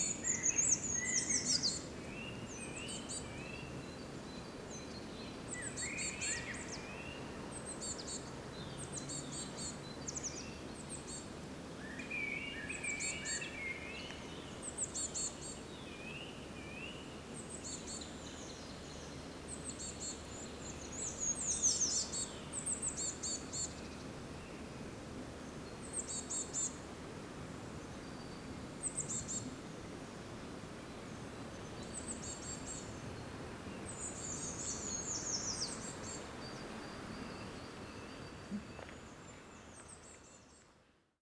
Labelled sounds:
Eurasian Treecreeper (Certhia familiaris)
- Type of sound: song